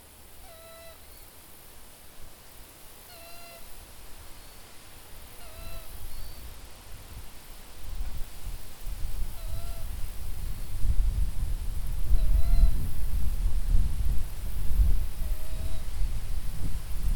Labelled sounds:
Common Gallinule (Gallinula galeata)